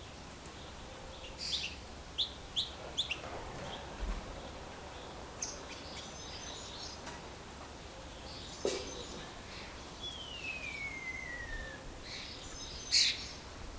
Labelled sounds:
Common Starling (Sturnus vulgaris)